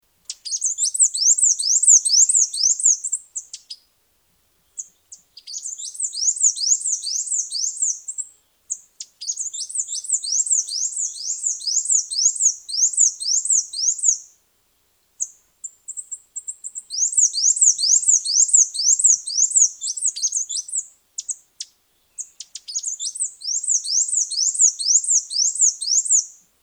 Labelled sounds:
Capped Conebill (Conirostrum albifrons)
- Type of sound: song
- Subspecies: atrocyaneum
- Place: Bellavista, Pichincha, Ecuador
- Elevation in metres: 2200
- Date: 2010-07-02 14:00